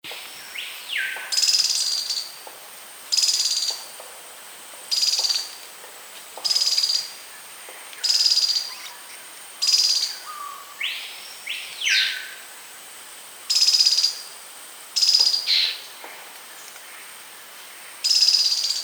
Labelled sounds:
Black-faced Antbird (Myrmoborus myotherinus)
- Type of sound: call, alarm call?
- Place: Cristalino Jungle Lodge-Francisco Trail, Alta Floresta, State of Mato Grosso, Brazil
- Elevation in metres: 260
- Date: 2018-11-07 10:00